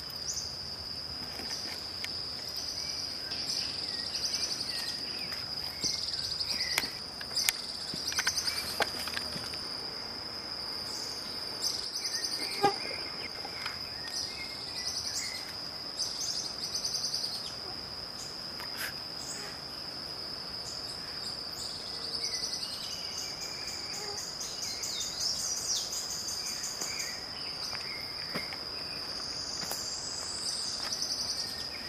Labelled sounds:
Southern Bristle Tyrant (Pogonotriccus eximius)
- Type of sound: song